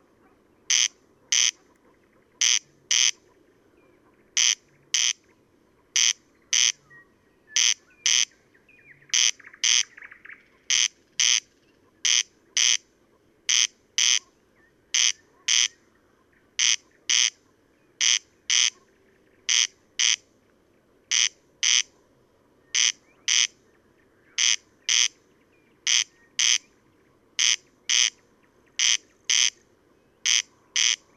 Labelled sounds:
Corn Crake (Crex crex)
- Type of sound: song